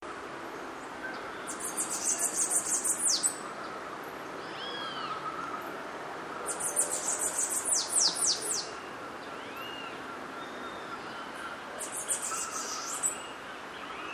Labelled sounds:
Bananaquit (Coereba flaveola)
- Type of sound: song
- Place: Balneário Camboriú, Balneário Camboriú, Santa Catarina, Brazil
- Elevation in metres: 70
- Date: 2014-08-20 10:30